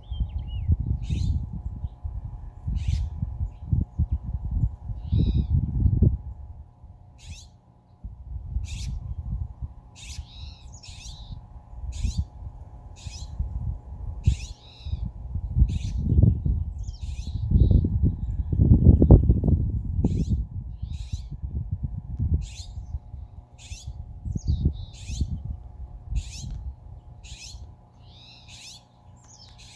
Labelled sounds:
Woodhouse's Scrub Jay (Aphelocoma woodhouseii)
- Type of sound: call